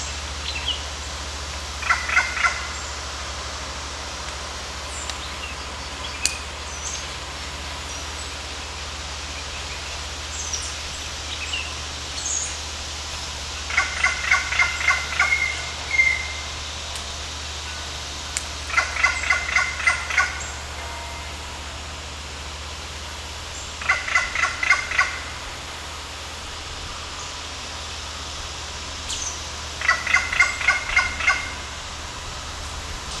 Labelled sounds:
American Crow (Corvus brachyrhynchos)
- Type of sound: call
- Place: Alligator Creek Nature Trail, Chambers County, Alabama, United States
- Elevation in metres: 220
- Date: 2016-09-03 11:30